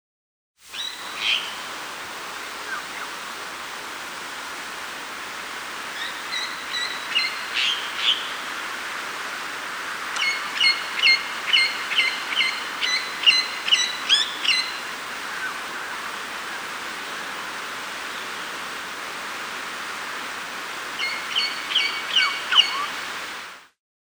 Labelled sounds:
Red-cheeked Parrot (Geoffroyus geoffroyi)
- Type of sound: call
- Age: adult
- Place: Varirata NP picnic site, Kairuku-Hiri, Central Province, Papua New Guinea
- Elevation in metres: 750
- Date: 1993-09-28 08:00